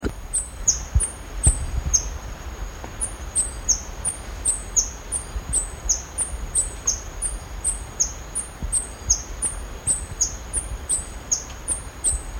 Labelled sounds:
Tooth-billed Hummingbird (Androdon aequatorialis)
- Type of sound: song
- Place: Esmeraldas: Mache-Chindul Hills: Estación Biológica Jatun Sacha Bilsa, Ecuador
- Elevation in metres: 550
- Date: 1999-10-20 08:30